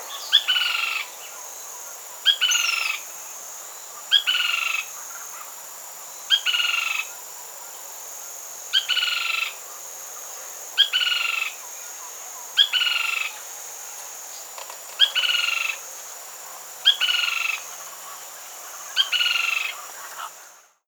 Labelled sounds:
Dark-breasted Spinetail (Synallaxis albigularis)
- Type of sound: song
- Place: Sani Lodge, Sucumbíos, Ecuador
- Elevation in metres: 240
- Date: 2019-07-04 09:00